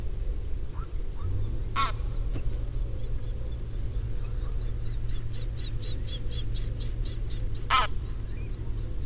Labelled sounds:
Greylag Goose (Anser anser)
- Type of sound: flight call
- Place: Tacumshin Lake (East End), County Wexford, Ireland
- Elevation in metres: 0
- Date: 2021-08-29 00:30
- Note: Nocmig recording with wing beats in the middle